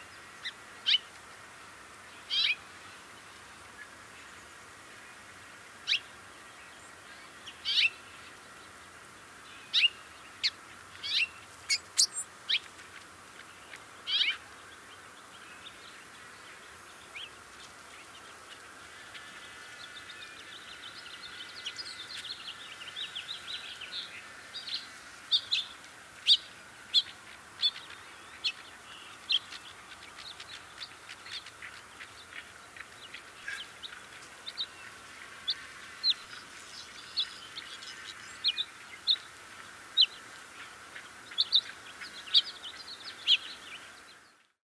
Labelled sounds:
House Finch (Haemorhous mexicanus)